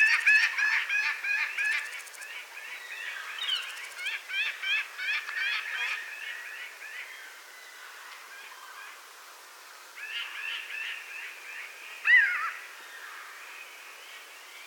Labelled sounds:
Pinyon Jay (Gymnorhinus cyanocephalus)
- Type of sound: call